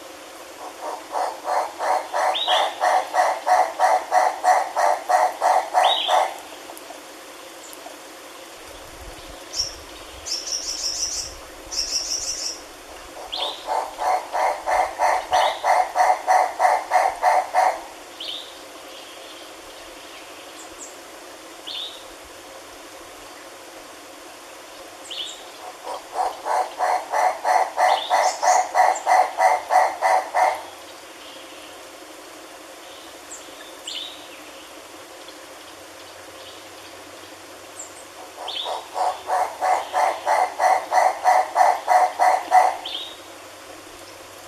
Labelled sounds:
Knysna Turaco (Tauraco corythaix)
- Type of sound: call
- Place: Port Alfred, Eastern Cape, South Africa
- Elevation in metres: 0
- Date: 2014-11-25 12:16